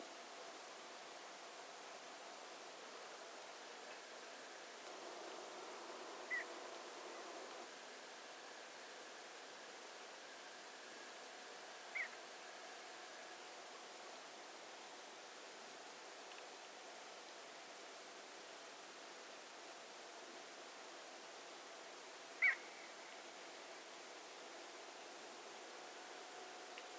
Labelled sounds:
Little Bittern (Ixobrychus minutus)
- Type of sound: nocturnal flight call
- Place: Solsonès (near Solsona), Lleida, Catalunya, Spain
- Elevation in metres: 700
- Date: 2021-04-14 01:00